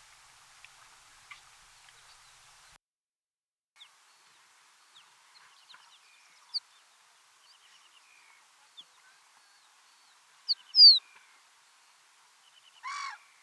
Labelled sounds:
Horned Lark (Eremophila alpestris)